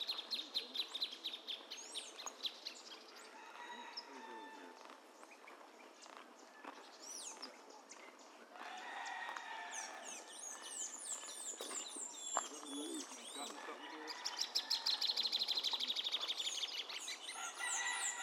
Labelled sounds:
Plain Thornbird (Phacellodomus inornatus)